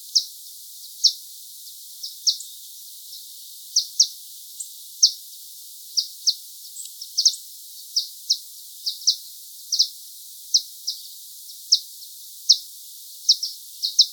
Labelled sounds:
Rufous-collared Sparrow (Zonotrichia capensis)
- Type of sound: call
- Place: José de la Quintana, Santa María, Córdoba, Argentina
- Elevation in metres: 500
- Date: 2023-07-28 18:00